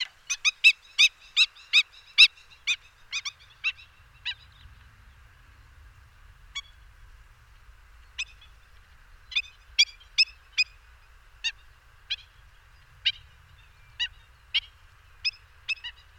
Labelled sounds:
Black-winged Stilt (Himantopus himantopus)
- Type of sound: alarm call
- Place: Hof HaCarmel (near Atlit), Hadera, Haifa District, Israel
- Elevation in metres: 0
- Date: 2019-03-24 18:00